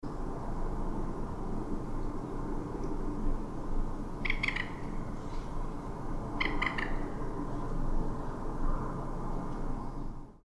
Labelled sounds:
Common Moorhen (Gallinula chloropus)
- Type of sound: nocturnal flight call
- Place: Pihlajamäki, Helsinki, Uusimaa, Finland
- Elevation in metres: 40
- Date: 2022-04-29 23:43